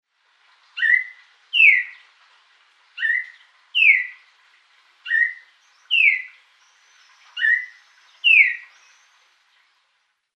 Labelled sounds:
Red-crested Cardinal (Paroaria coronata)
- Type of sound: song
- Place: San Javier, Santa Fe, Argentina
- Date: 2006-12-13